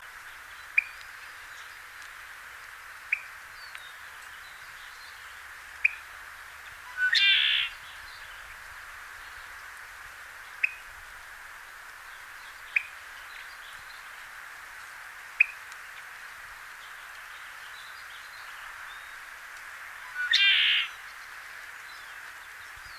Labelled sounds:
Red-winged Blackbird (Agelaius phoeniceus)
- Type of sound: call, song
- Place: San Diego area, CA, United States
- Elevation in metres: 0
- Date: 2007-02-22 11:20
- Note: ID certainty 100%. (Archiv. tape 502 side A track 6 seq. A)